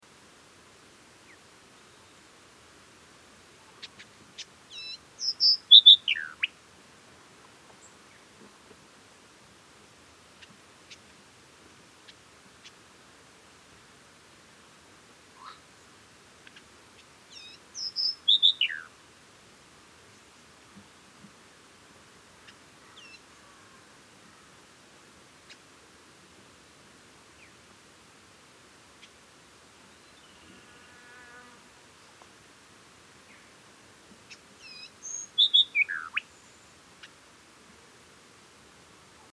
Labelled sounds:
Tasmanian Thornbill (Acanthiza ewingii)
- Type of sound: song
- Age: adult
- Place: Bakers Beach, Tasmania, Australia
- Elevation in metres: 10
- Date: 2020-06-24 10:30
- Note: bird moving away from me